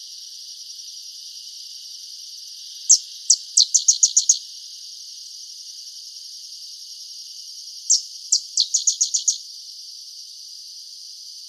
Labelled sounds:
Sedge Wren (Cistothorus stellaris)
- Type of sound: song